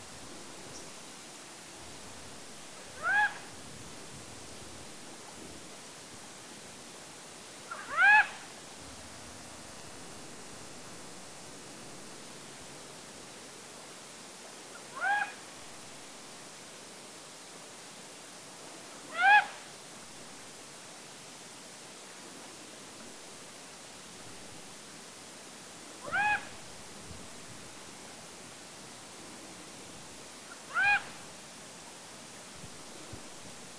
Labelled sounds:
Boreal Owl (Aegolius funereus)
- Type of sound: call